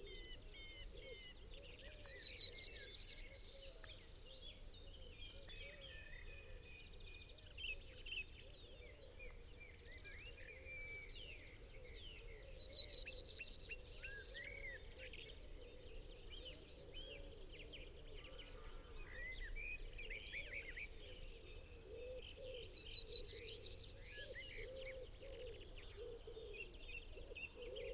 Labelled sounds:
Yellowhammer (Emberiza citrinella)
- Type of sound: song